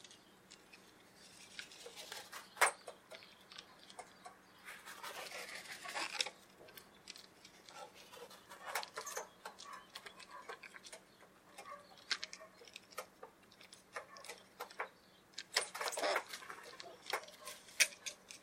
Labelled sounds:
Hooded Crow (Corvus cornix)